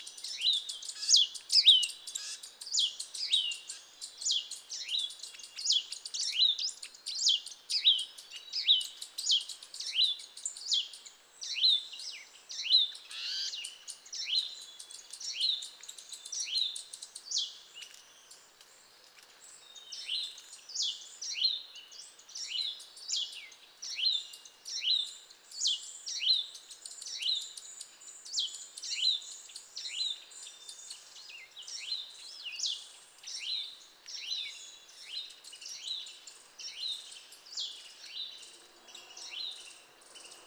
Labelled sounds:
Hutton's Vireo (Vireo huttoni)
- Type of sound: song